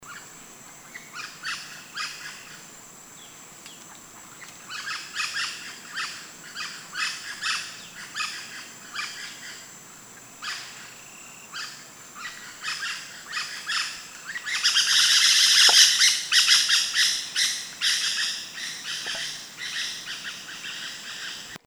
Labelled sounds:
Santarem Parakeet (Pyrrhura amazonum)
- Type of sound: canto
- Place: Trilha do Rio Parauapebas - Carajás, Parauapebas-PA, Pará, Brazil
- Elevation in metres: 165
- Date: 2017-04-04 11:15